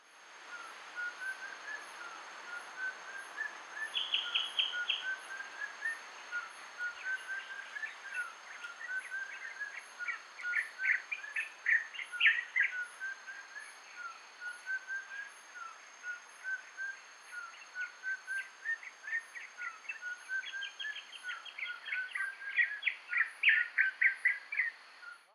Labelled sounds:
White-bellied Robin-Chat (Cossyphicula roberti)
- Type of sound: song
- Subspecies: rufescentior
- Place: Kibira Forest NP (Teza), Burundi
- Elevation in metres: 2200
- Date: 2019-07-14 11:00
- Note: Same bird as XC487746